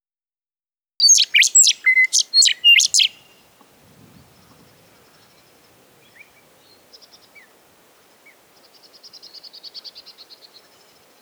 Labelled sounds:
Rufous Songlark (Cincloramphus mathewsi)
- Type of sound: song
- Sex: male
- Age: adult
- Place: Baldina, The Regional Council of Goyder, South Australia, Australia
- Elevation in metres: 280
- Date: 2022-08-08 10:00
- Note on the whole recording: A single vocal bird on the ground in very close proximity to the recordist. Location in a lower lying area flanked on eastern side by high sandstone cliff face . loud calls & scratchy, melodic song with other trill notes as well. Media notes High pass filter 250 Hrz to 12db. A gentle limiter was applied to bring down the higher frequencies which created some degree of clipping